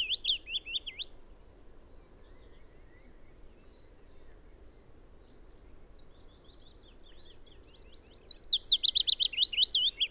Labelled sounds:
Willow Warbler (Phylloscopus trochilus)
- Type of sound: song